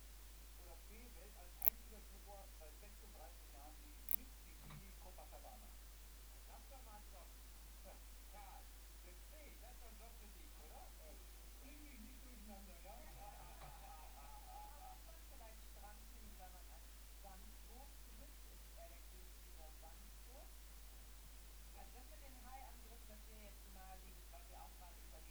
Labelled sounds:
Mediterranean Katydid (Phaneroptera nana)
- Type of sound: calling song